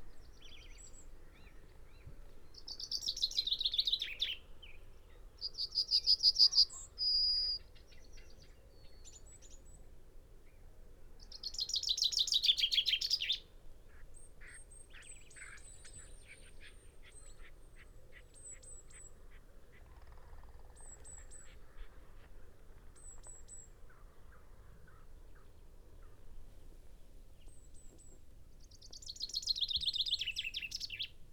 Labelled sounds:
Yellowhammer (Emberiza citrinella)
- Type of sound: song